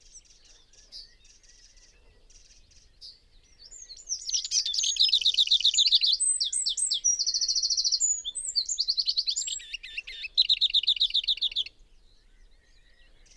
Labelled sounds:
Lesser Whitethroat (Curruca curruca)
- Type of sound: song